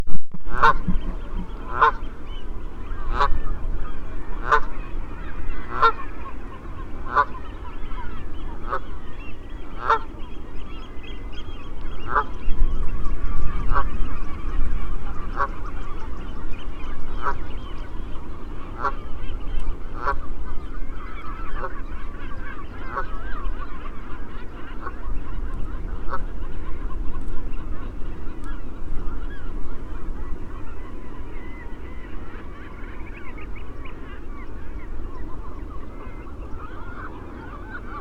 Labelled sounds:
Canada Goose (Branta canadensis)
- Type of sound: call
- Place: Suffolk Coastal District, Suffolk, England, United Kingdom
- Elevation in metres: 0
- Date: 2010-05-03 05:58
- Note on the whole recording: Canada goose calls ... not filtered ... parabolic